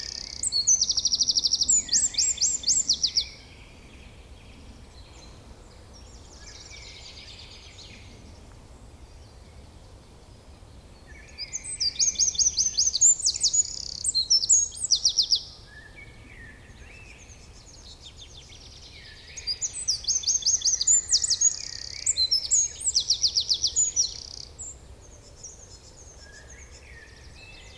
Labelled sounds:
Eurasian Wren (Troglodytes troglodytes)
- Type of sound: song